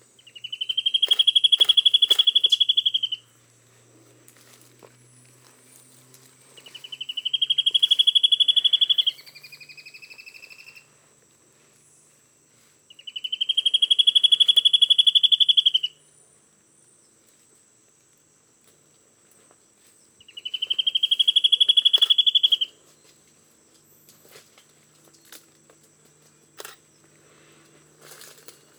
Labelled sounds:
Humaita Antbird (Myrmelastes humaythae)